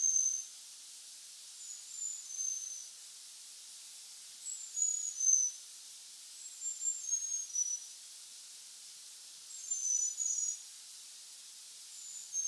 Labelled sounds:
Small Niltava (Niltava macgrigoriae)
- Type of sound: song